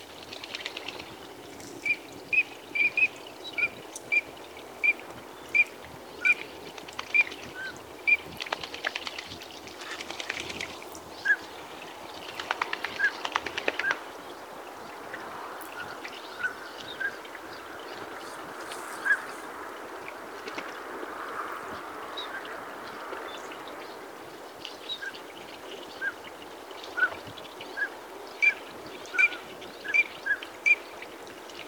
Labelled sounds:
Green-winged Teal (Anas carolinensis)
- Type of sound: call
- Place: Blaine, Whatcom County, Washington, United States
- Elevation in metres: 0
- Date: 2015-11-21 16:00
- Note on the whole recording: Teals were in a mixed flock of including Northern Pintails and Mallards. Recording starts with Green-Winged Teal at 0:11 Northern Pintails are the dominant calls heard. The background noise is made by the teals who were submerging their heads in the water and then propelling themselves forward by flapping there wings